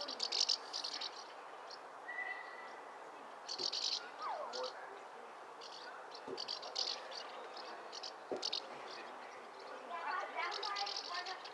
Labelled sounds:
Common House Martin (Delichon urbicum)
- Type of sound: flight call